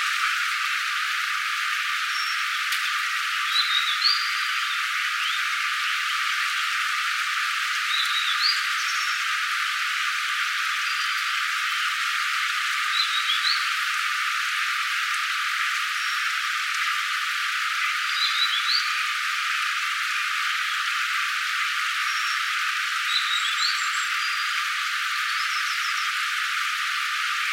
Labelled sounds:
Grey-headed Canary-flycatcher (Culicicapa ceylonensis)
- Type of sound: song